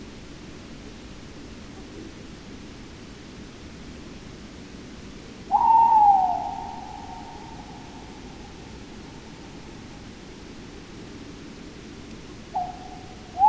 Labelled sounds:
Tawny Owl (Strix aluco)
- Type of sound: song